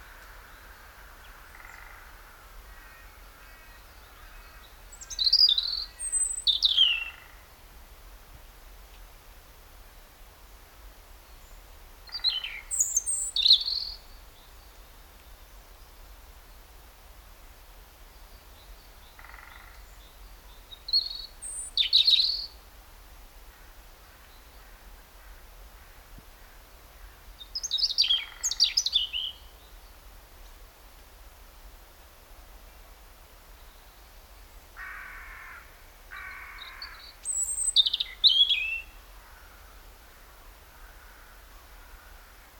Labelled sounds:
European Robin (Erithacus rubecula)
- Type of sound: song